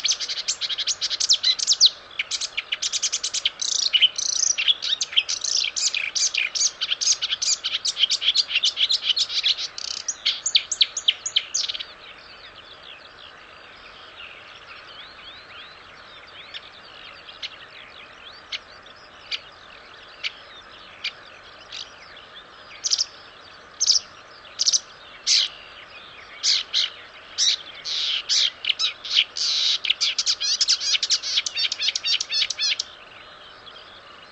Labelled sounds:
Marsh Warbler (Acrocephalus palustris)
- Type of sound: song